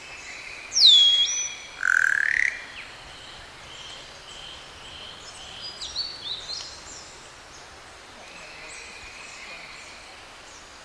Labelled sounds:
Piping Crow (Corvus typicus)
- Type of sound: call
- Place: Lore Lindu National Park, Sulawesi, Indonesia
- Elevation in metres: 1900
- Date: 2013-09-28 10:30